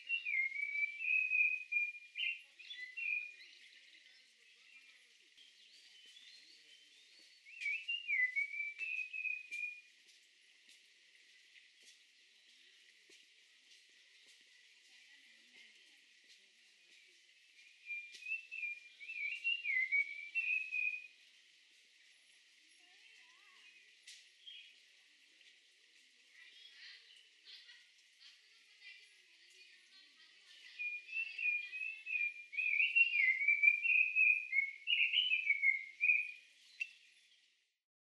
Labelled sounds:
Indian Blackbird (Turdus simillimus)
- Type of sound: song